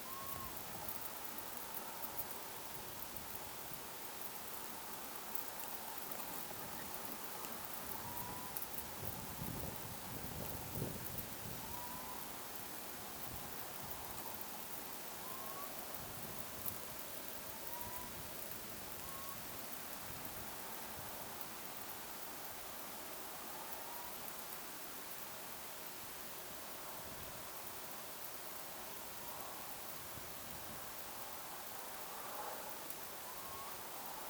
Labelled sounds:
Little Owl (Athene noctua)